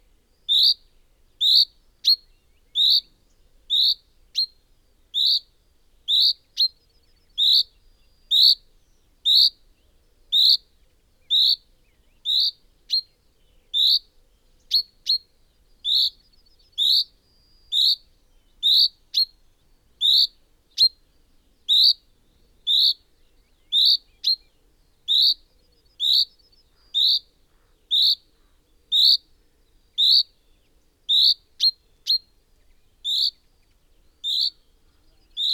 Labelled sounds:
Common Chaffinch (Fringilla coelebs)
- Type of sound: call